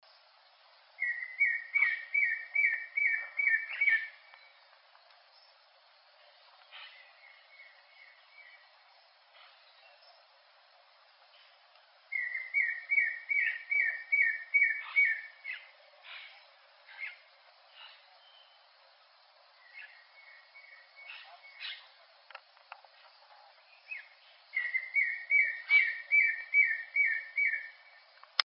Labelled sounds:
White-shouldered Antbird (Percnostola melanoceps)
- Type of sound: call, subsong
- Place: Piamonte, Cauca, Colombia
- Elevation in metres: 300
- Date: 2020-07-28 15:30
- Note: rastrojo